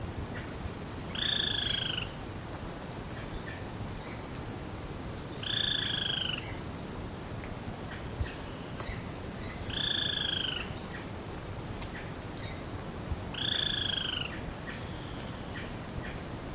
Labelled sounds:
Pale-bellied Tapaculo (Scytalopus griseicollis)
- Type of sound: trills
- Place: Rio Oirá, frontera con Colombia, Apure, Venezuela
- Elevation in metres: 2350
- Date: 1986-01-02